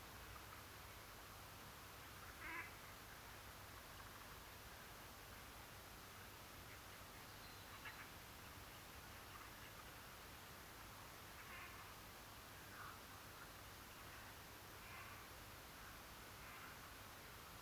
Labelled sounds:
Mallard (Anas platyrhynchos)
- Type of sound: nocturnal flight call
- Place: Waltenheim, Haut-Rhin, Grand Est, France
- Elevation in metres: 280
- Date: 2020-04-30 03:52